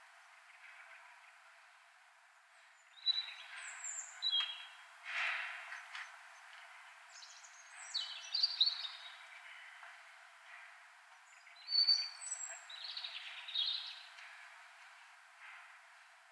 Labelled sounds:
European Robin (Erithacus rubecula)
- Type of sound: song